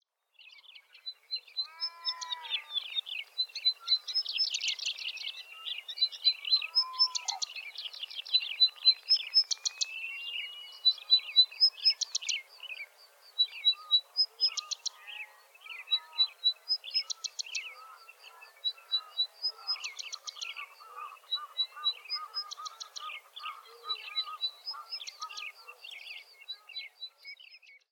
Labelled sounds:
Cloud Cisticola (Cisticola textrix)
- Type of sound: song
- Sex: male
- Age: adult
- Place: Emthanjeni Local Municipality, Bo-Karoo, Northern Cape, South Africa
- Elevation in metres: 1300
- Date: 2020-10-16 11:00
- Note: Calling in display flight in Karoo